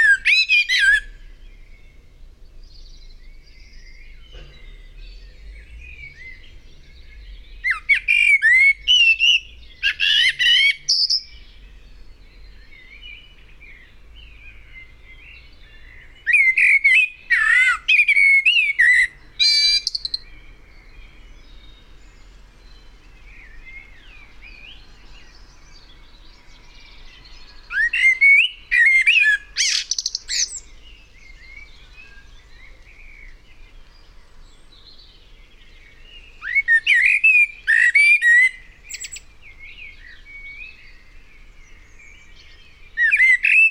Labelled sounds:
Common Blackbird (Turdus merula)
- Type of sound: song